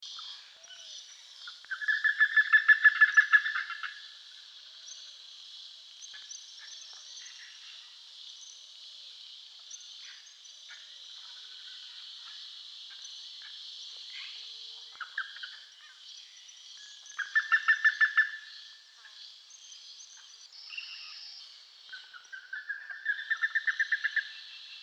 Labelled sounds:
Plumbeous Ibis (Theristicus caerulescens)
- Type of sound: call
- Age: adult
- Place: Barba Azul Nature Reserve, Beni, Bolivia
- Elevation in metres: 150
- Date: 2021-11-15 15:52
- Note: not seen; interval shortened at 0:20